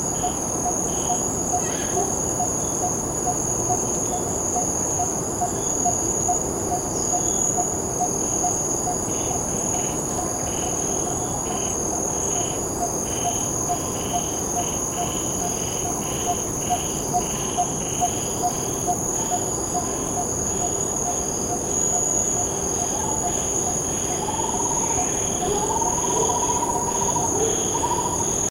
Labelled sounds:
Coppersmith Barbet (Psilopogon haemacephalus)
- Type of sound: call